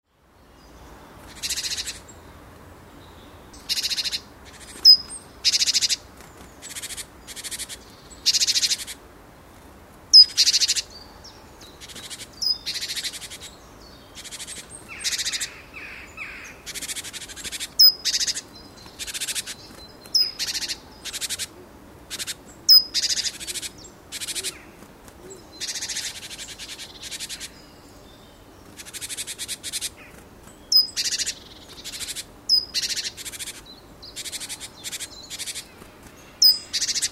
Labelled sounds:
Great Tit (Parus major)
- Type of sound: call
- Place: Zorgvliet, Den Haag, ZH, Netherlands
- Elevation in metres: 3
- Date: 2011-03-20 09:35
- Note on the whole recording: A pair inspecting my recorder